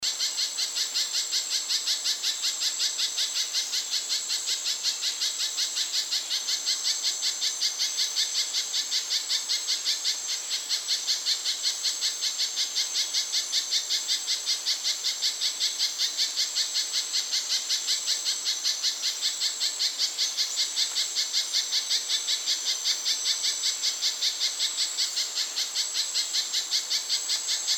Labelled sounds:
Little Spiderhunter (Arachnothera longirostra)
- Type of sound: song
- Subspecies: cinireicollis
- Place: North Siberut, Kepulauan Mentawai, West Sumatra, Indonesia
- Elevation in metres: 50
- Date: 2019-08-23 09:24